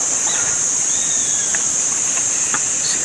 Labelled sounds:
White-eyed Buzzard (Butastur teesa)
- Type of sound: flight call
- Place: Bardia National Park, Churia Hill, Nepal
- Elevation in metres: 550
- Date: 2015-05-14 09:30